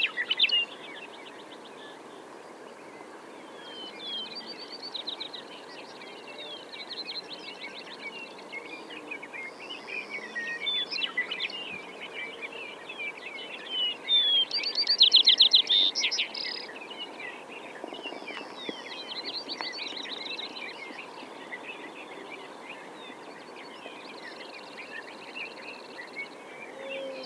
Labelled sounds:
Vesper Sparrow (Pooecetes gramineus)
- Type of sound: song